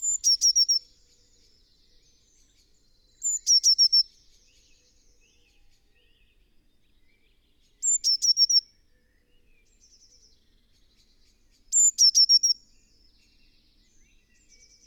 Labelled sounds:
Eurasian Blue Tit (Cyanistes caeruleus)
- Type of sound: song